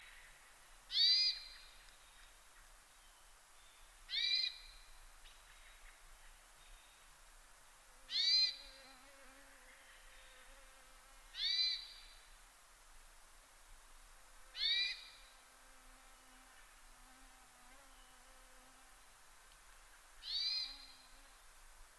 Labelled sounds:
Hermit Thrush (Catharus guttatus)
- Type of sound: call
- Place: May Lake, Yosemite NP, California, United States
- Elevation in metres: 2700
- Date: 2007-06-28 21:42
- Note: calls: reee...reee